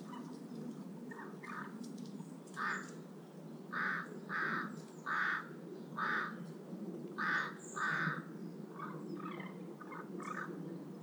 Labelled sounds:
Rook (Corvus frugilegus)